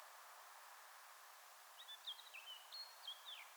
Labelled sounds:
Eurasian Blackcap (Sylvia atricapilla)
- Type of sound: nocturnal flight call
- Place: Osona (near Prats de Lluçanès), Barcelona, Catalunya, Spain
- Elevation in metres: 700
- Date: 2021-04-07 06:22